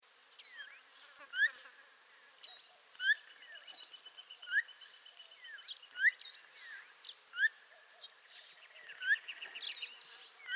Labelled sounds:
Blue-grey Gnatcatcher (Polioptila caerulea)
- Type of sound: call, song
- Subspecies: obscura
- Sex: male
- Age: adult
- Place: San Zacarias, S of San Ignacio, Baja California Sur, Mexico
- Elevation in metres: 100
- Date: 2021-04-24 10:29
- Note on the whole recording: I am confused how many of these vocalizations are this species, some of which are not familiar to me, while there is also what sounds like California Gnatcatcher to me (fine that they could be sympatric); highly variable recording with good and bad parts as I jumped around amongst a half dozen species of interest; I did not pay enough attention to gnatcatchers here; interval shortened at 2:50